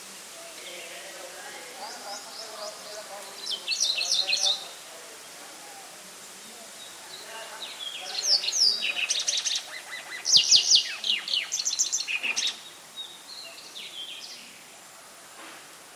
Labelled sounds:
White-browed Wagtail (Motacilla maderaspatensis)
- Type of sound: song